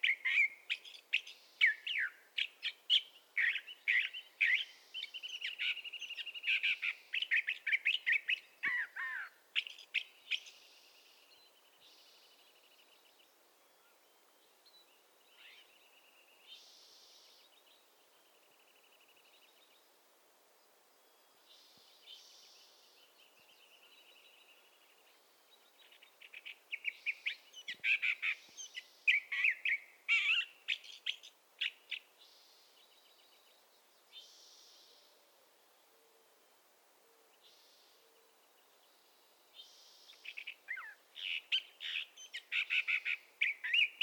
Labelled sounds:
California Thrasher (Toxostoma redivivum)
- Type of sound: song